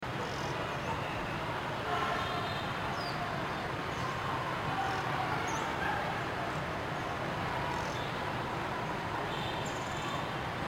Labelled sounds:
Taiga Flycatcher (Ficedula albicilla)
- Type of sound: call
- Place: 14, 45 (near Hanoi), Ba Đình, Hà Nội, Vietnam
- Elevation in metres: 20
- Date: 2016-01-20 10:00
- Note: A bird calling from a trees in a park